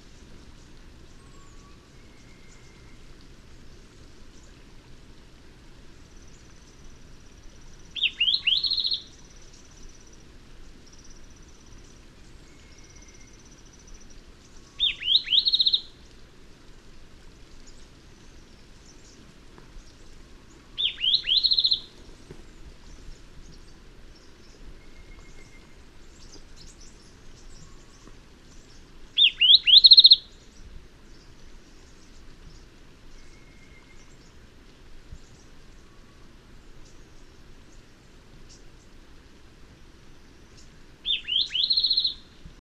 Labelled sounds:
Mishmi Wren-Babbler (Spelaeornis badeigularis)
- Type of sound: song